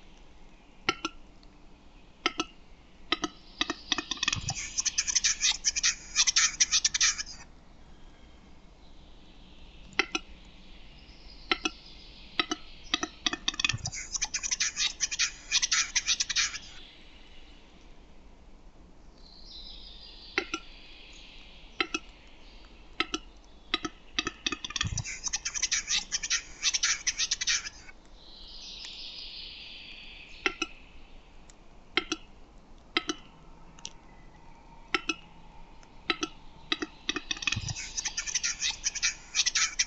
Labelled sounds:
Western Capercaillie (Tetrao urogallus)